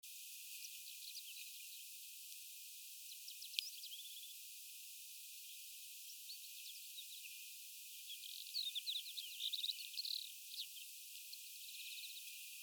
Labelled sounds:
Greater Short-toed Lark (Calandrella brachydactyla)
- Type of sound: song
- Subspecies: longipennis
- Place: Torebay, Karmakshy District, Kyzylorda Province, Kazakhstan
- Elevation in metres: 100
- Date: 2014-04-30 13:30